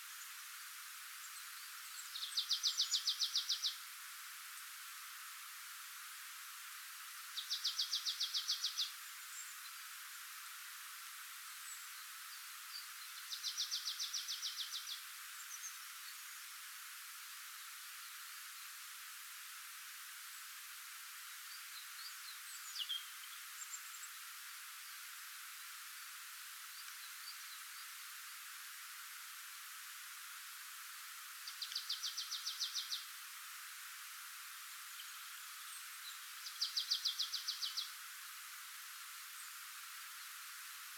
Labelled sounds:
Marsh Tit (Poecile palustris)
- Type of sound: song